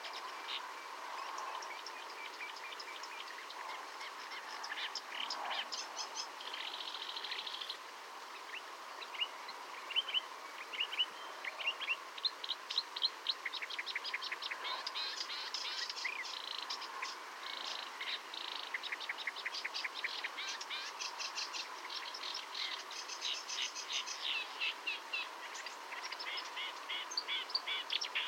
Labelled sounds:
Marsh Warbler (Acrocephalus palustris)